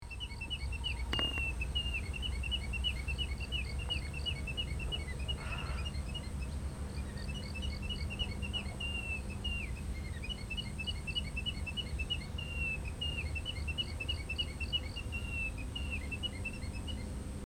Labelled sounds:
Beijing Babbler (Rhopophilus pekinensis)
- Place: pm China Dalian, China
- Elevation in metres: 10